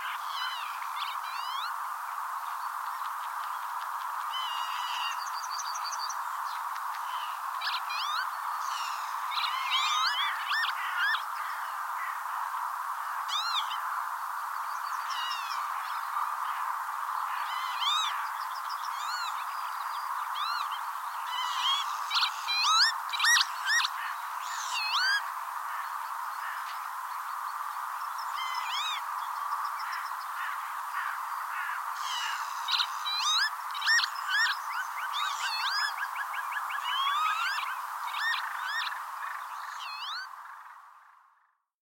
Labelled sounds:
Northern Lapwing (Vanellus vanellus)